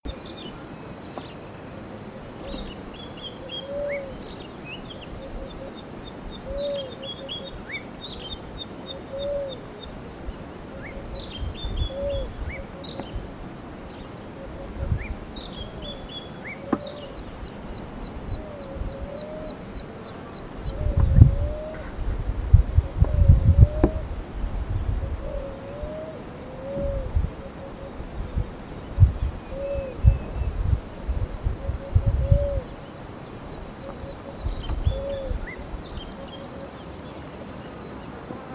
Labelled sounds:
Namaqua Dove (Oena capensis)
- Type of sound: call
- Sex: male
- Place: Graaff-Reinet, Western District, Eastern Cape, South Africa
- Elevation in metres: 800
- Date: 2015-11-06 18:00
- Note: Soft calls given from two males perched in arid karoo thornveld